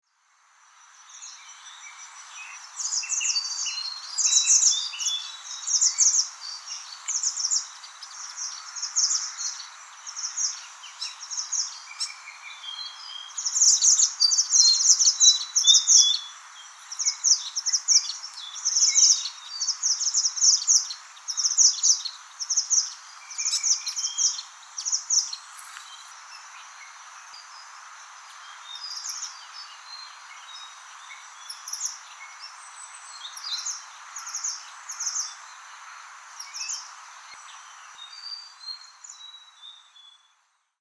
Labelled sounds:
Grey-chinned Minivet (Pericrocotus solaris)
- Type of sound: song
- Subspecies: montanus
- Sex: female, male
- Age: adult
- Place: Gohtong Jaya, Pahang, Malaysia
- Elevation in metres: 950
- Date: 2023-08-17 09:00
- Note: flock about 8